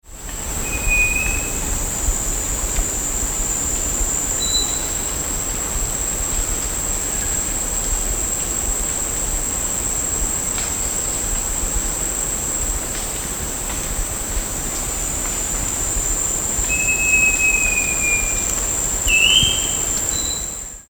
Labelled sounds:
Brown-winged Schiffornis (Schiffornis turdina)
- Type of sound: song
- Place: Allpahuayo-Mishana Reserve, Peru
- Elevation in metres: 120
- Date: 2011-07-31 11:45
- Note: After human imitation. Not seen